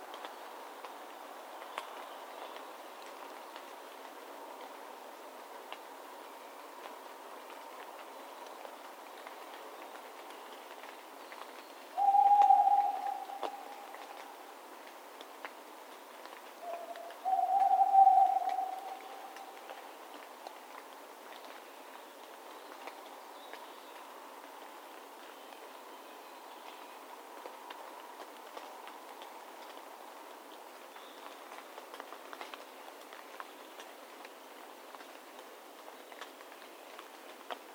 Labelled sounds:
Tawny Owl (Strix aluco)
- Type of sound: song